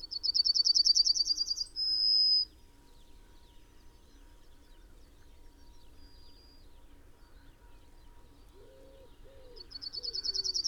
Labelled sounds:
Yellowhammer (Emberiza citrinella)
- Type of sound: song